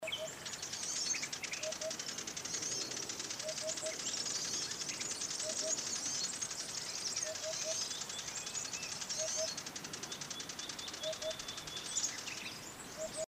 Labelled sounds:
Sardinian Warbler (Curruca melanocephala)
- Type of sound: alarm call
- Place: lora del río, sevilla, andalucía, Spain
- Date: 2015-04-16
- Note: Sylvia melanocephala is a dominant specie in this side. Open mediterranean forest with quercus sp., Olea Europaea and Pinus Pinea with bush of cistus Sp., jenista sp., mirtus comunis, pistacia lentiscus, etc. La curruca cabecinegra es una especie dominante en la zona. El lugar es un viejo olivar avandonado que fue, además, arrasado por el fuego. Muchos de los árboles están volviendo a rebrotar desde la raíz o están dañados aunque vivos. El lugar está siendo colonizado por el bosque mediterráneo pues hay alguna quercínea y sobre todo algunos pinos grandes y vetoños de éstos. Igualmente hay mucho matorral de zarza, aulaga, lentisco, mirto, algún palmito también, torbisco, esparraguera, y sobre todo jara, que es una reconocida colonizadora de suelos incendiados